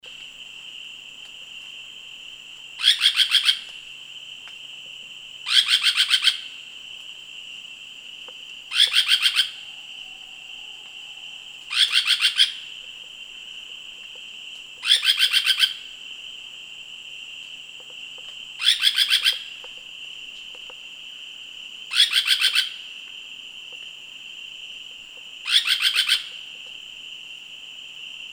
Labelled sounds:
Para Foliage-gleaner (Automolus paraensis)
- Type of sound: canto
- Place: Acampamento do IFT - M1, Paragominas-PA, Pará, Brazil
- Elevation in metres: 159
- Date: 2017-04-09 09:40
- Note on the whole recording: remarks:Muito grilo; habitat:Amazônia - Centro Belém; recorder:Sony PCM-M10; microphone:Sennheiser ME-066; volume setting:4.; weather:Ensolarado